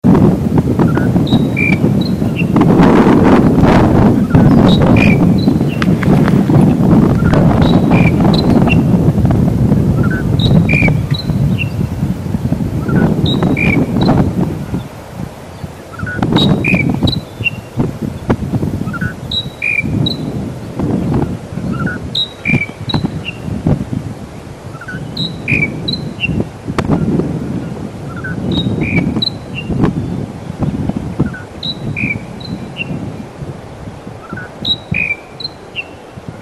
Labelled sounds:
Black-throated Whipbird (Psophodes nigrogularis)
- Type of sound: song
- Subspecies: nigrogularis
- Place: Waychinicup National Park (near Cheynes), Western Australia, Australia
- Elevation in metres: 40
- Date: 2014-08-29 11:00